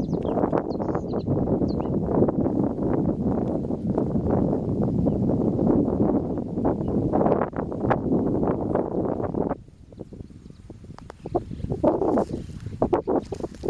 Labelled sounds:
Bluethroat (Luscinia svecica)
- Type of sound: song